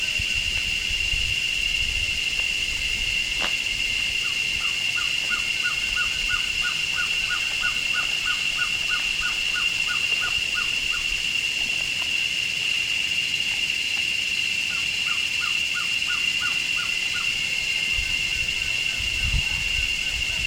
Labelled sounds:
Gartered Trogon (Trogon caligatus)
- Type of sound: song
- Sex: male
- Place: Reserva del Merendón, Sendero de la Coca Cola. San Pedro Sula, Cortés, Honduras
- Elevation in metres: 360
- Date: 2014-04-13 10:30
- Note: Al menos tres individuos se observaron.... uno de ellos era el que estaba vocalizando y los demás volaban cerca